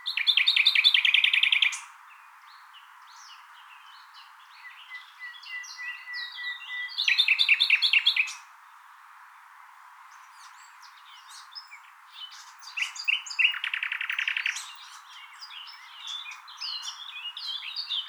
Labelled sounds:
Common Nightingale (Luscinia megarhynchos)
- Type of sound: song